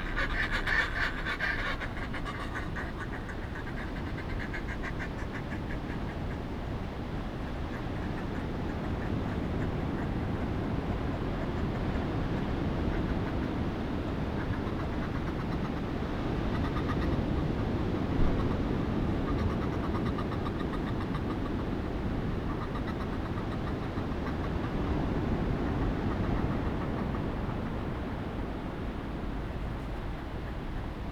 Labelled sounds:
Northern Fulmar (Fulmarus glacialis)
- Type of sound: call